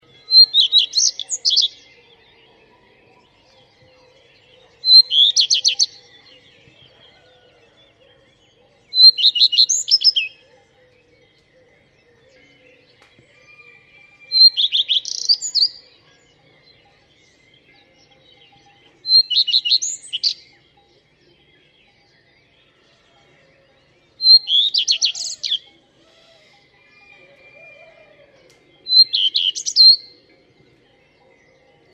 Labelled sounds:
Common Redstart (Phoenicurus phoenicurus)
- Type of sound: song
- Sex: male
- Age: adult
- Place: Via Falcone 3 (near Sciarborasca), Città Metropolitana di Genova, Liguria, Italy
- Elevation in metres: 190
- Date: 2022-05-14 07:00